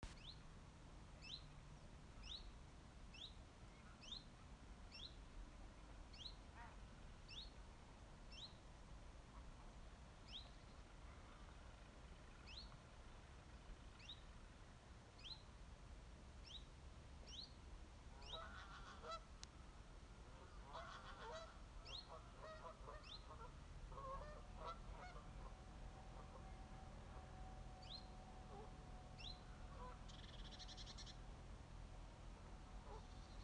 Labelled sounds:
Common Chiffchaff (Phylloscopus collybita)
- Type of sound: call
- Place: Årike fyris (near Uppsala), Uppsala, Uppsala län, Sweden
- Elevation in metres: 0
- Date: 2020-09-30 12:15